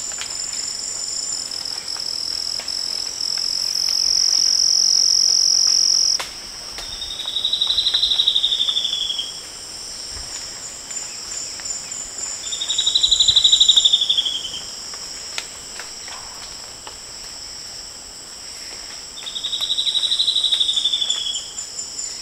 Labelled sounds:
Spot-winged Antbird (Myrmelastes leucostigma)
- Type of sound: song